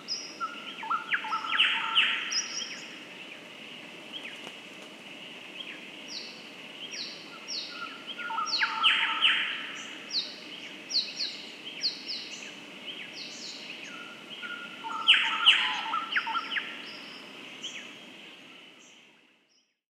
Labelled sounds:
Grey Shrikethrush (Colluricincla harmonica)
- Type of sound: song